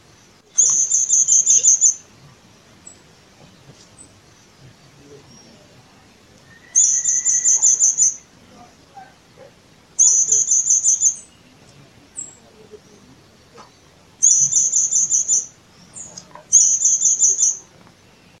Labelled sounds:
White-throated Hummingbird (Leucochloris albicollis)
- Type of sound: song
- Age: adult
- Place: Centro de Desenvolvimento Sustentável Guaçu-Virá, Castelo, Espírito Santo, Brazil
- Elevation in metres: 1100
- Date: 2017-09-30 13:00